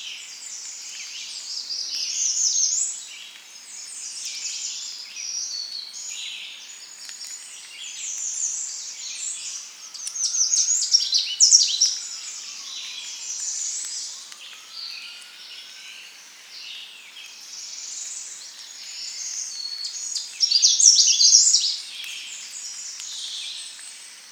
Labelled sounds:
Canada Warbler (Cardellina canadensis)
- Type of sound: song